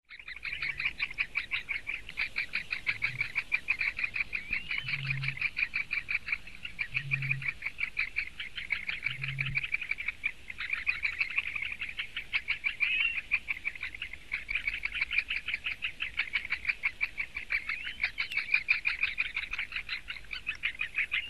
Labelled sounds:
Eurasian Bittern (Botaurus stellaris)
- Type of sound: begging call
- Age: juvenile
- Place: Engures ezers, Latvia
- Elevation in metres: 0
- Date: 2017-05-10 11:31
- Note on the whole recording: 2-5 days old chicks being fed, on snow-covered nest. Recorded from webcam Bittern (Lielais dumpis), Lake Engure (N), Latvia